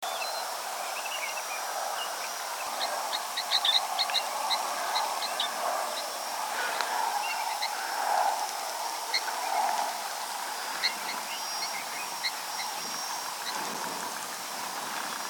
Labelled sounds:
Quailfinch (Ortygospiza atricollis)
- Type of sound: flight call
- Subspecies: digressa
- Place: Benfontijn Gamereserve, Lejweleputswa, Free State, South Africa
- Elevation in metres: 1200
- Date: 2013-01-19